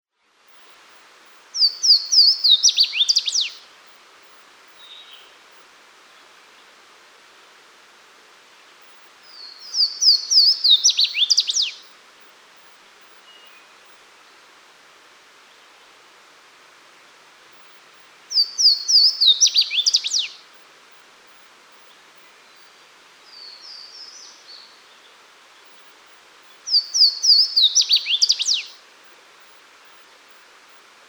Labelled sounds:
Louisiana Waterthrush (Parkesia motacilla)
- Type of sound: song
- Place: Millroy Grose Road, Fayette Co., West Virginia, United States
- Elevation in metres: 532
- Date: 2010-05-05 6:30